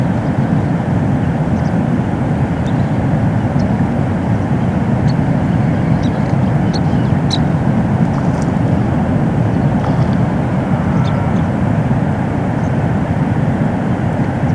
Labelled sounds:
Sanderling (Calidris alba)
- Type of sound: nocturnal flight call
- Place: Ireland (near Ballyvoge), Cork, County Cork, Ireland
- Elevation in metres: 50
- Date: 2021-08-14 05:00